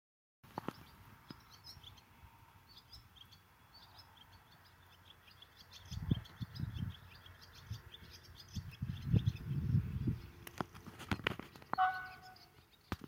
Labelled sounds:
Barn Swallow (Hirundo rustica)
- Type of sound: song
- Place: Sr71 Opp Bivio Stroppiello, Provincia di Arezzo, Toscana, Italy
- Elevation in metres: 260
- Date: 2022-06-21 11:30